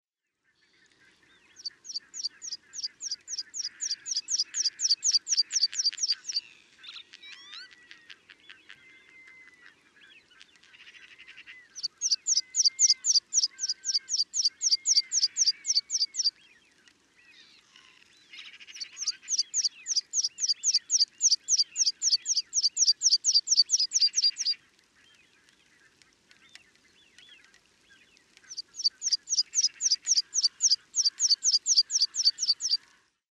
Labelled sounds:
Meadow Pipit (Anthus pratensis)
- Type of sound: song
- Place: Uitkerkse polders, West-Vlaanderen, Belgium
- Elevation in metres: 0
- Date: 2008-03-23